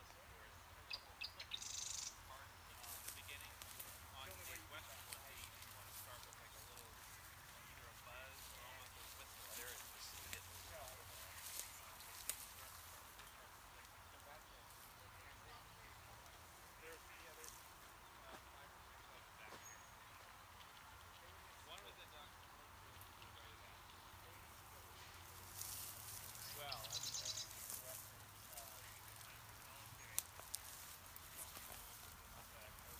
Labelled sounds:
Marsh Wren (Cistothorus palustris)
- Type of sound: song